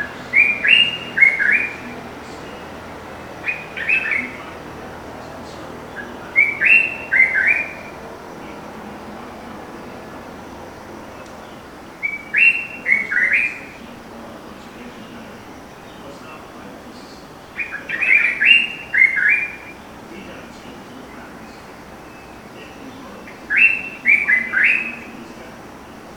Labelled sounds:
Dark-capped Bulbul (Pycnonotus tricolor)
- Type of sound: song